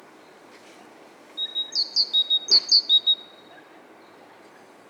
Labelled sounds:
Great Tit (Parus major)
- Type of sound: song
- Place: Slyudyansky District, Irkutskaya oblast', Russian Federation
- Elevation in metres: 460
- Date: 2019-06-19 06:00